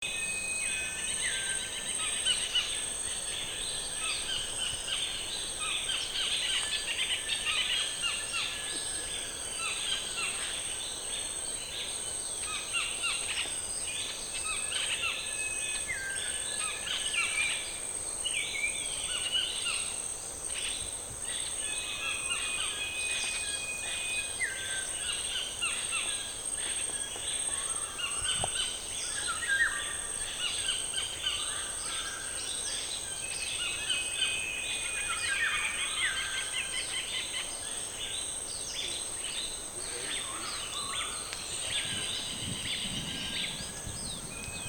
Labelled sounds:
Pied Triller (Lalage nigra)
- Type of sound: call
- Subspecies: nigra
- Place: Kuala Selangor, Selangor, Malaysia
- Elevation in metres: 3
- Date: 2010-03-08
- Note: Chattering rather nasal calls/trill. in mangrove forest, close to ground